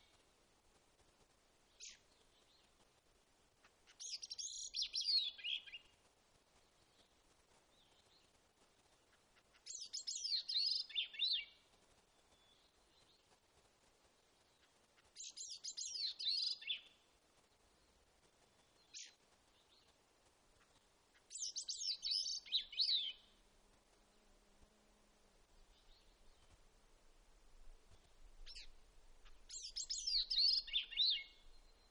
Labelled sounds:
Grey-cheeked Thrush (Catharus minimus)
- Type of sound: song